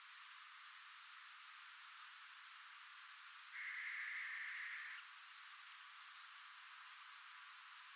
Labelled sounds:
Western Barn Owl (Tyto alba)
- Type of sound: call
- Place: Tombeek Kerkstraat (near Overijse), Vlaams-Brabant, Vlaanderen, Belgium
- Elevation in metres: 50
- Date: 2020-11-09 23:00